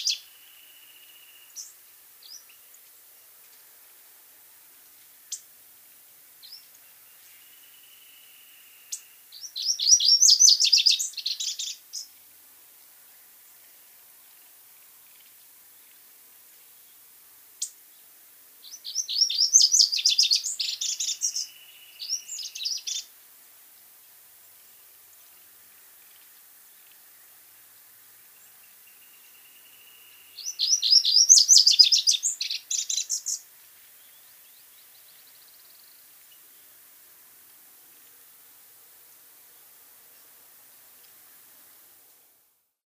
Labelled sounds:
Lazuli Bunting (Passerina amoena)